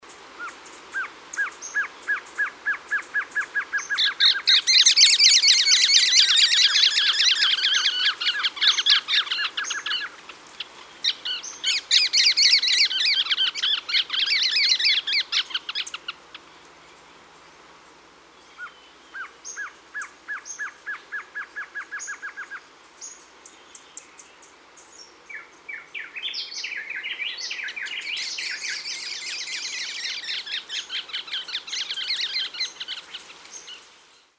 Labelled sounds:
Rusty-backed Spinetail (Cranioleuca vulpina)
- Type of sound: song
- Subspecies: vulpina
- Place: Santarém, Pará, Brazil
- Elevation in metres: 7
- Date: 2000-11-28 09:01